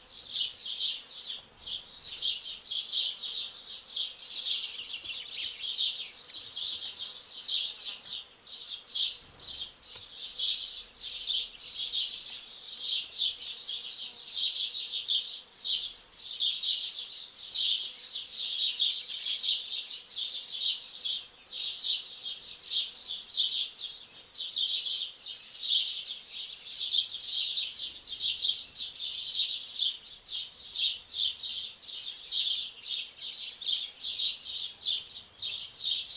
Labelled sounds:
House Sparrow (Passer domesticus)